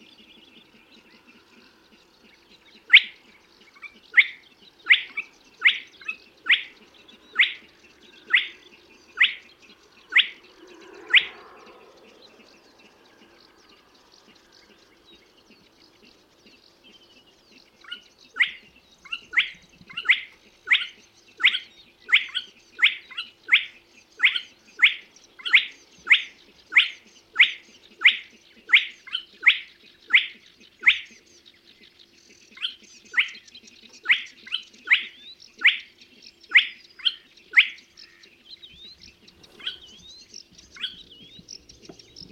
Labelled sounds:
Spotted Crake (Porzana porzana)
- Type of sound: duet